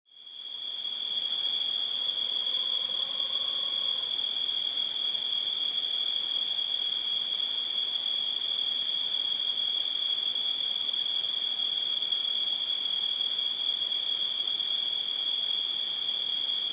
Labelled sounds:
West Peruvian Screech Owl (Megascops roboratus)
- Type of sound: song
- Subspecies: pacificus
- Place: Reserva Natural La Ceiba (Zapotillo - Loja) Cabeza de Toro, Ecuador
- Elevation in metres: 460
- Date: 2015-04-20 05:00